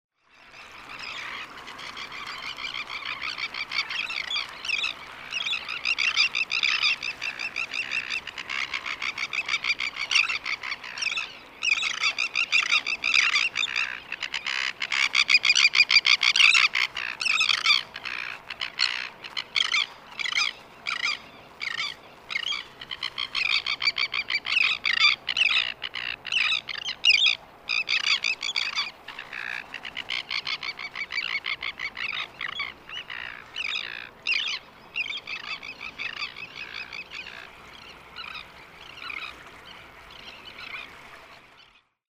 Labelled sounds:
Elegant Tern (Thalasseus elegans)
- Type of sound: flight call
- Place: J Street Marina, Chula Vista, San Diego Co, California, United States
- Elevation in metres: 0
- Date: 2019-07-12 06:24